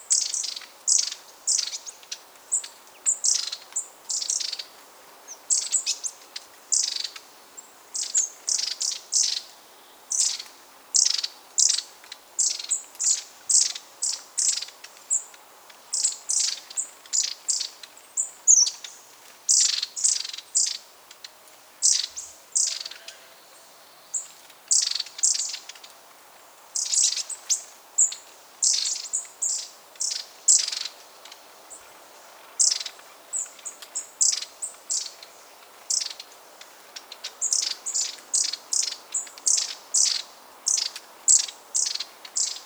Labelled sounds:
Long-tailed Tit (Aegithalos caudatus)
- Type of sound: call